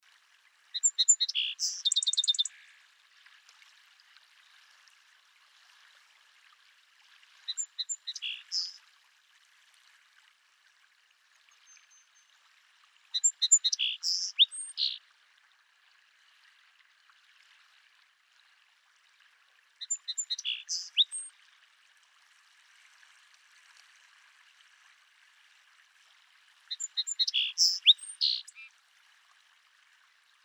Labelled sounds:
Song Sparrow (Melospiza melodia)
- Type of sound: song
- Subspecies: fallax
- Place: Guásimas, Guaymas, Sonora, Mexico
- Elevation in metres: 0
- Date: 2018-05-08 11:11
- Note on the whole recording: singing from 2 m up in a mangrove in an area with only a few mangroves and salicornia; natural species in a modified environment of shrimp ponds at the edge of a tidal estuary; fallax/saltonis type